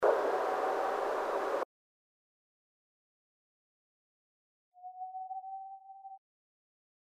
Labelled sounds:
Boreal Owl (Aegolius funereus)
- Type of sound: song
- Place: Warszawa, Wisła przy ul. Odkryta, Poland
- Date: 2012-03-31 01:00
- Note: One from three verse of second song on one perch. First song was singing about 1,5 km upstream and third about 2 km downstream. In that manner bird was movig to the North